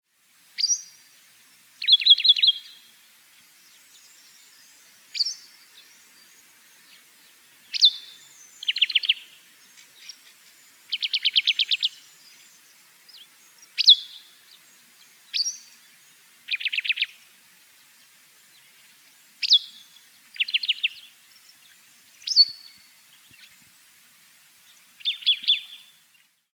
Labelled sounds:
Cape Wagtail (Motacilla capensis)
- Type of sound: call, song
- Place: Langebaan Country Estate, Western Cape, South Africa
- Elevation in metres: 10
- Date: 2017-06-27 11:00
- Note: A lone wagtail walking around on the paving outside my house and singing quite energetically. The call has some echo on it because of the surrounding walls